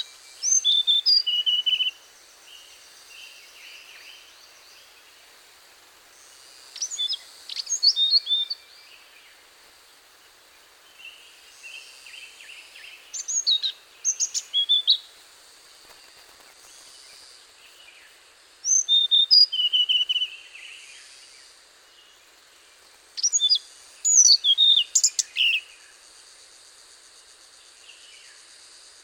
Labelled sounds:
Hainan Blue Flycatcher (Cyornis hainanus)
- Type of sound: song